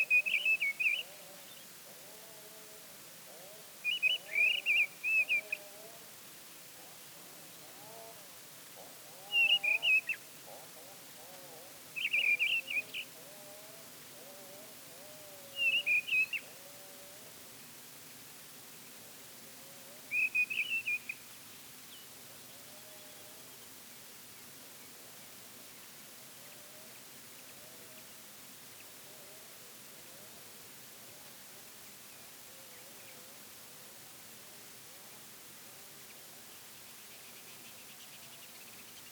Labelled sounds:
Mistle Thrush (Turdus viscivorus)